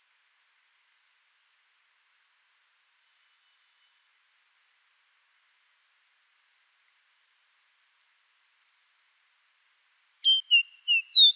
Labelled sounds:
Slate-colored Fox Sparrow (Passerella schistacea)
- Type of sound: song